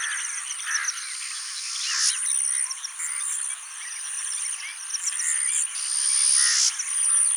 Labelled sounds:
Coastal Cisticola (Cisticola haematocephalus)
- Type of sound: call
- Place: Livingstone Beach Resort, Bagamoyo, Pwani Region, Tanzania
- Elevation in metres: 0
- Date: 2018-12-14 06:00
- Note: Near the saltpans north of Bagamoyo, one XLR-plug had a bad connection so not perfect quality. Zoom H5 Telinga MK2 stereo